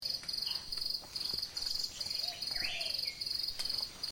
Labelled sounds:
Black-crested Bulbul (Rubigula flaviventris)
- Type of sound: song
- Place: Protection forest, first point count on forest edge, Laos university demostration forest, Vientiane Prefecture, Laos
- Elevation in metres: 240
- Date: 2018-11-18 06:30
- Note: Same male as XC491040